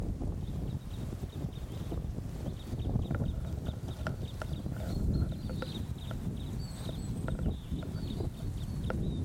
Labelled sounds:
Red Crossbill (Loxia curvirostra)
- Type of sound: flight call
- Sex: male
- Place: Orrböle, Vännäs, Västerbotten County, Sweden
- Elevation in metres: 140
- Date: 2013-04-29 16:42
- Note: Flight call from a male Parakeet crossbill (type X sensu Robb 2000), leaving a spruce where it had been singing (.XC161849)